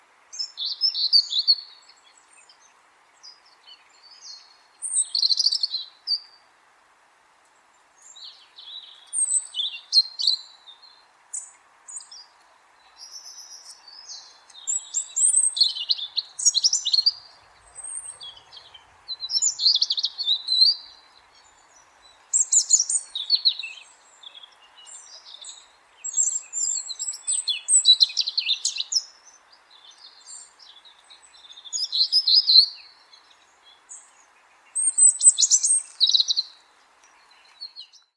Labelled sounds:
European Robin (Erithacus rubecula)
- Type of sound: imitation, song
- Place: Estuário do Âncora, Caminha, Viana do Castelo, Portugal
- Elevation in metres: 0
- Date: 2023-10-15 09:49